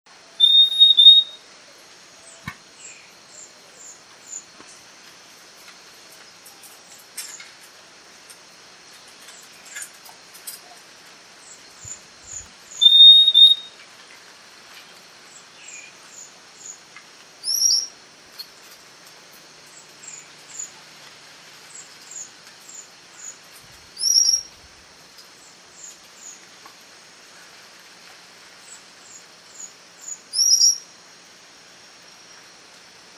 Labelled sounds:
Purple-throated Euphonia (Euphonia chlorotica)
- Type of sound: song
- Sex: female, male
- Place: Santa Rita do Novo Destino, Goiás, Chácara Jayrson, Brazil
- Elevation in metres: 500
- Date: 2018-04-29 06:28